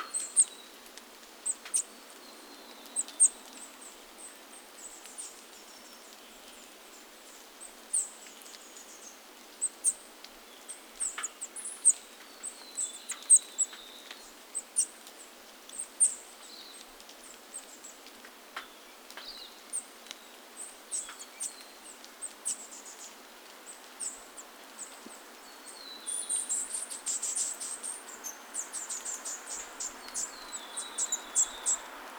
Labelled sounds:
Rifleman (Acanthisitta chloris)
- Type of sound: call